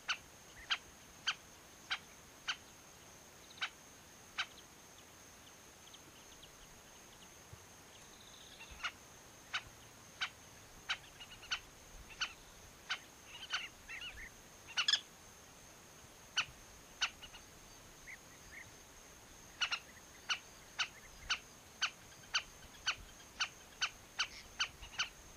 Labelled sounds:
Collared Pratincole (Glareola pratincola)
- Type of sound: alarm call